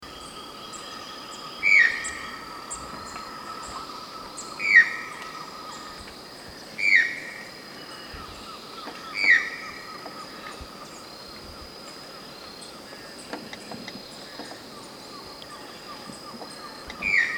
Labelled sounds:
Channel-billed Toucan (Ramphastos vitellinus)
- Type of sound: song
- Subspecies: culminatus
- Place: Novo Progresso, State of Pará, Brazil
- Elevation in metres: 260
- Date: 2019-06-18 07:30